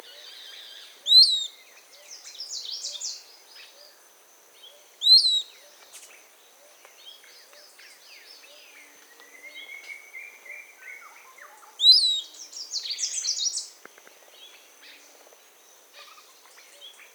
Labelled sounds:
Piratic Flycatcher (Legatus leucophaius)
- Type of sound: call
- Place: Mana Dulce, Cundinamarca, Colombia
- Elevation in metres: 380
- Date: 2020-04-12 07:30